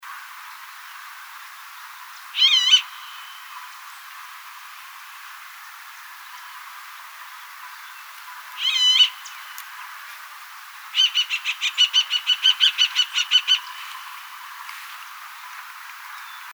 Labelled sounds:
Roadside Hawk (Rupornis magnirostris)
- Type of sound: flight call
- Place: La Paz, Departamento de La Paz, Honduras
- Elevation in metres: 600
- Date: 2019-12-31 09:30